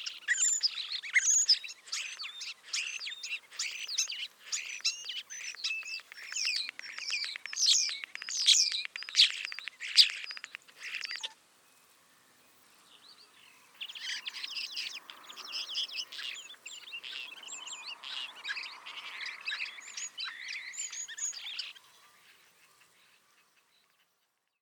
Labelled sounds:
Common Starling (Sturnus vulgaris)
- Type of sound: song